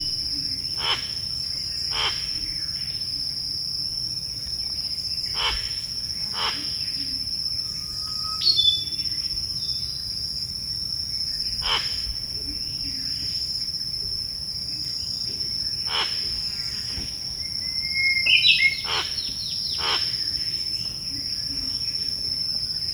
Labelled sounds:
Maroon Shining Parrot (Prosopeia tabuensis)
- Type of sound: call
- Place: Cakaudrove, Northern Division, Fiji
- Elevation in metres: 280
- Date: 2017-08-02 08:34